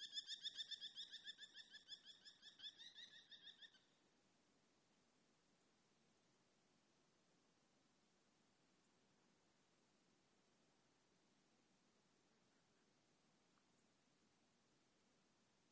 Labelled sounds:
Merlin (Falco columbarius)
- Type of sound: call